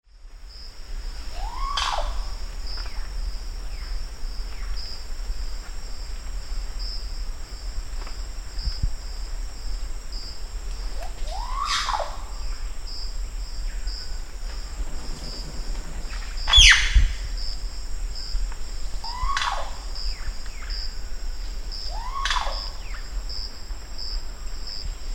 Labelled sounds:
Casqued Oropendola (Cacicus oseryi)
- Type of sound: song
- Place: ARCC, Madre de Dios, Peru
- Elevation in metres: 150
- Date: 2009-07-30 09:40